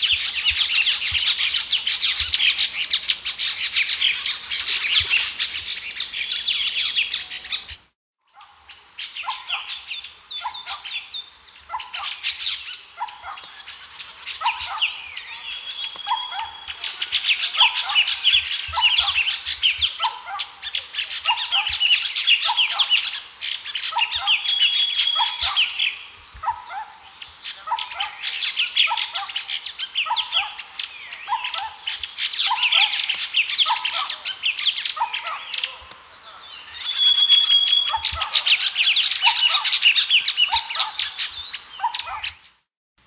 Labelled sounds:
Ashy Drongo (Dicrurus leucophaeus)